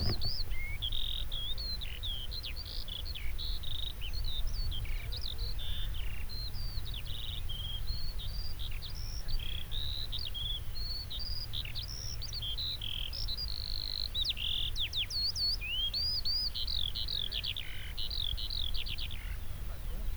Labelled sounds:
Eurasian Skylark (Alauda arvensis)
- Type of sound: song
- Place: Trento, Provincia di Trento, Trentino-Alto Adige, Italy
- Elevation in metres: 1800
- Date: 2017-05-14 11:15